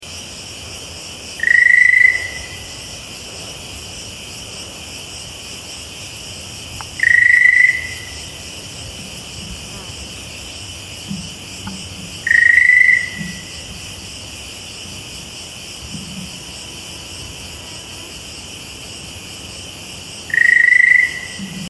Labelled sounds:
Greater Racket-tailed Drongo (Dicrurus paradiseus)
- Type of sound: song
- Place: Tambon Pak Chong, Amphoe Lom Sak, Chang Wat Phetchabun, Thailand
- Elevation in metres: 950
- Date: 2015-05-07 15:30